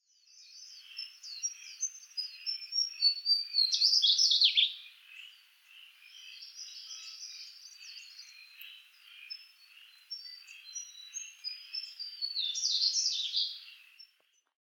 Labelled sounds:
Slaty-bellied Tesia (Tesia olivea)
- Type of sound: song
- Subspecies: chiangmaiensis
- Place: Yot Nam Mo-Tor Sip, forest east of Ban Namngart, Xiangkhouang, Laos
- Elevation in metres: 1700
- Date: 2023-02-13 06:30